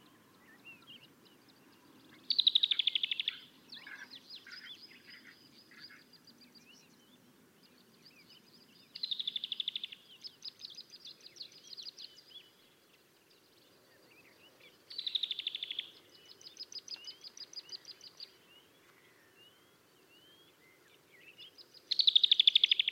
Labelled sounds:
Karoo Lark (Calendulauda albescens)
- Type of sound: call